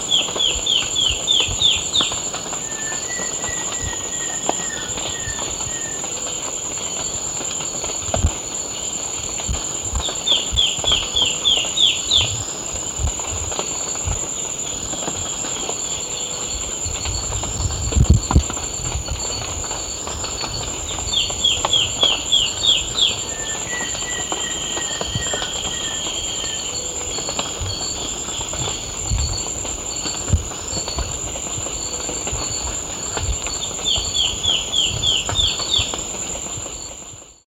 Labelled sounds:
Stub-tailed Antbird (Sipia berlepschi)
- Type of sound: song